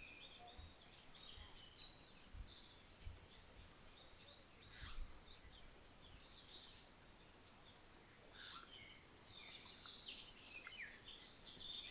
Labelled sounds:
Southern Hill Myna (Gracula indica)
- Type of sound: call